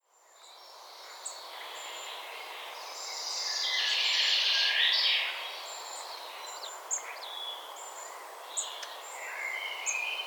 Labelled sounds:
Long-tailed Tit (Aegithalos caudatus)
- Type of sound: call
- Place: Jakobsberg, Järfälla Municipality, Stockholms län, Sweden
- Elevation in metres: 10
- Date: 2020-05-13 19:30
- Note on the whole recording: A pair moving through the canopy feeding